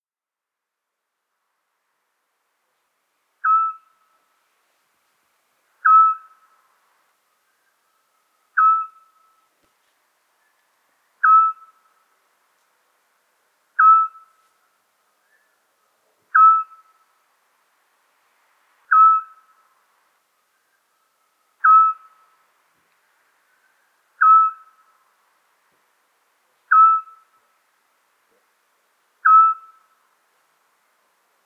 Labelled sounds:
Eurasian Scops Owl (Otus scops)
- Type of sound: song
- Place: Delft, Delft, Zuid-Holland, Netherlands
- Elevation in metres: 0
- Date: 2021-06-03 23:51